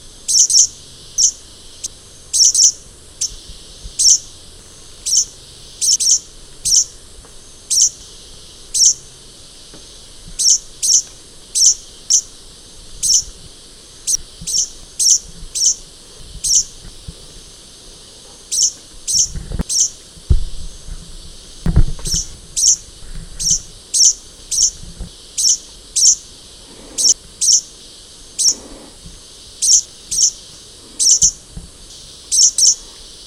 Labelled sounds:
Long-billed Hermit (Phaethornis longirostris)
- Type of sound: song